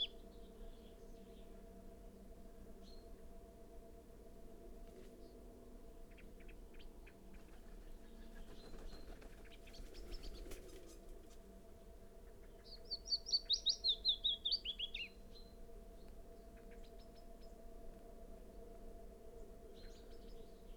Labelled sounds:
Willow Warbler (Phylloscopus trochilus)
- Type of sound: song